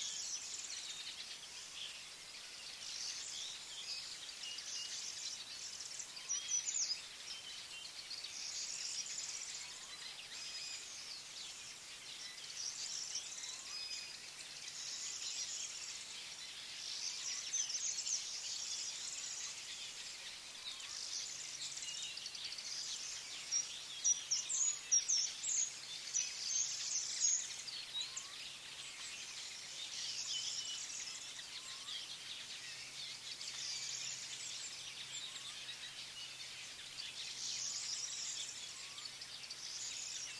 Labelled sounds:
Short-toed Treecreeper (Certhia brachydactyla)